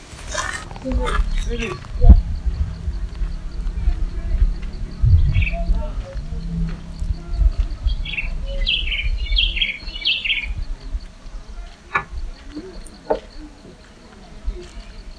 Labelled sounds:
Pulitzer's Longbill (Macrosphenus pulitzeri)
- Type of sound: call
- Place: Conda, Conda, Kwanza-Sul, Angola
- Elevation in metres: 1200
- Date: 2018-05-18 16:40